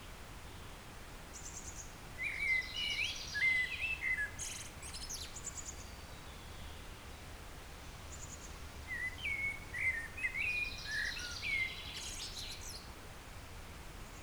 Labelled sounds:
Common Blackbird (Turdus merula)
- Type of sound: song